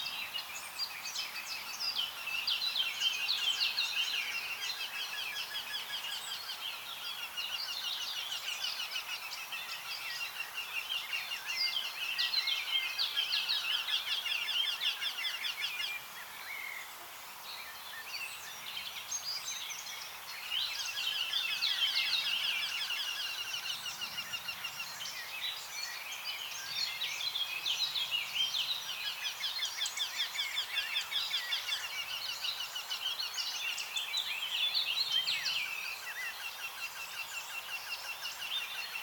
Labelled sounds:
Eurasian Wryneck (Jynx torquilla)
- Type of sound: song